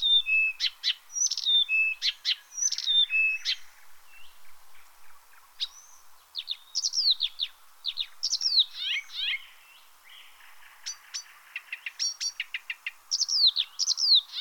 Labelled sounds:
Blyth's Reed Warbler (Acrocephalus dumetorum)